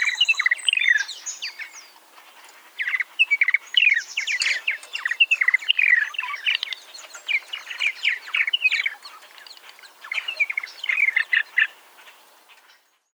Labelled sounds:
Purple Martin (Progne subis)